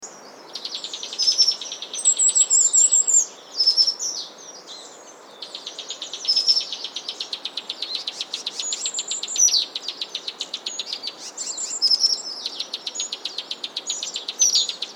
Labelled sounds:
White-tailed Nuthatch (Sitta himalayensis)
- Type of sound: call
- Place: Mishmi, above Hunli (3), Arunachal Pradesh, India
- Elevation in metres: 2350
- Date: 2013-04-08 14:42
- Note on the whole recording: Possibly the same bird as on XC157830 (in the same mixed species flock) giving a quite different call - the rapid "chip" notes on this track